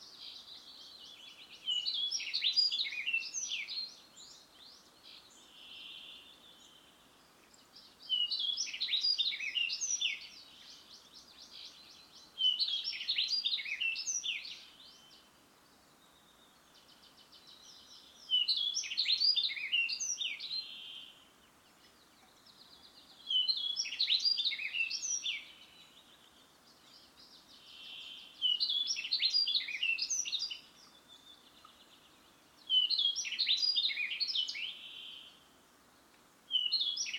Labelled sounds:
Rustic Bunting (Emberiza rustica)